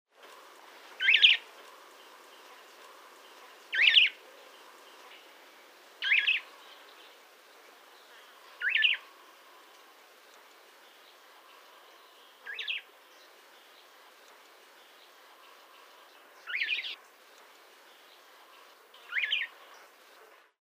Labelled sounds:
Crissal Thrasher (Toxostoma crissale)
- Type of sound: call
- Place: Sam Nail Ranch, Big Bend NP, Brewster Co, TX, United States
- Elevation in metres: 1000
- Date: 2011-06-19 12:06